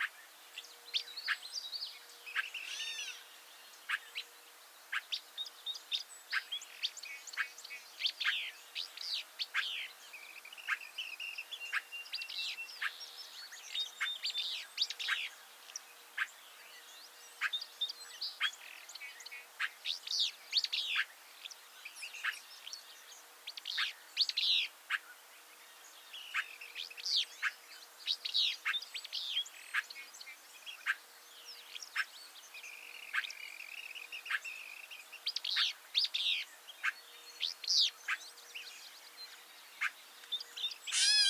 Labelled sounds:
Willow Flycatcher (Empidonax traillii)
- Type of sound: call